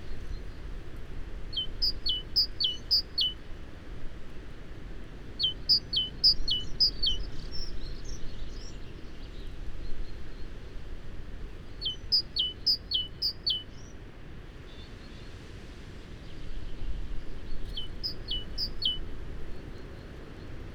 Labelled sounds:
Great Tit (Parus major)
- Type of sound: song